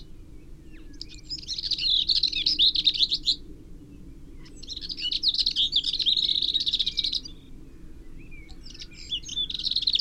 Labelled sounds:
Marmora's Warbler (Curruca sarda)